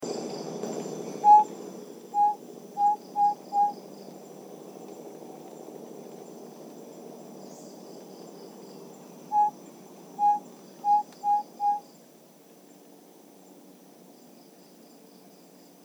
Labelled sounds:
Fluffy-backed Tit-Babbler (Macronus ptilosus)
- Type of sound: song
- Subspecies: ptilosus
- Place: Johor, Panti Forest Reserve, Bunker Trail, c.1km, Malaysia
- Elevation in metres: 30
- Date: 2012-12-03 07:05